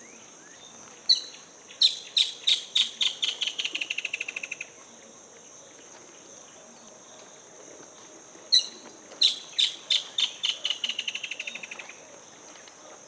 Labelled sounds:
Mangrove Kingfisher (Halcyon senegaloides)
- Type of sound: song
- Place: Cheringoma, Sofala, Mozambique
- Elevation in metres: 260
- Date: 2019-12-14 15:00